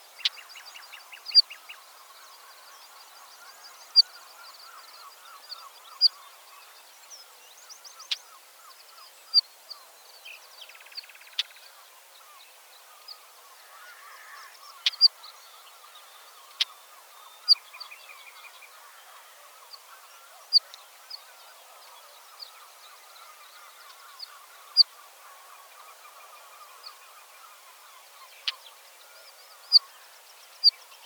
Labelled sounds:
Northern Wheatear (Oenanthe oenanthe)
- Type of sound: alarm call